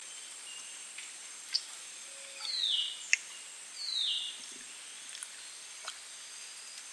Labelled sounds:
Crimson-hooded Manakin (Pipra aureola)
- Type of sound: song
- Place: Montsinéry-Tonnegrande, Rivière des Cascades, French Guiana
- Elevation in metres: 10
- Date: 2018-11-11 09:00